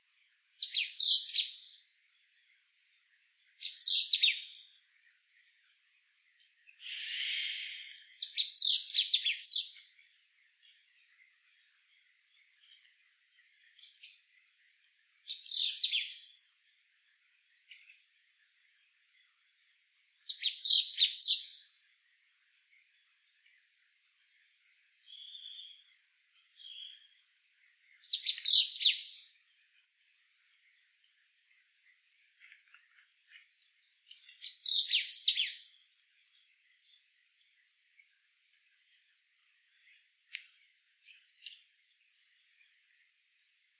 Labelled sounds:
Marsh Tit (Poecile palustris)
- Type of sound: alarm call, alternative song, song
- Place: Loc-Brévalaire, Finistère, Bretagne, France
- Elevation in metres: 40
- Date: 2016-12-18 09:00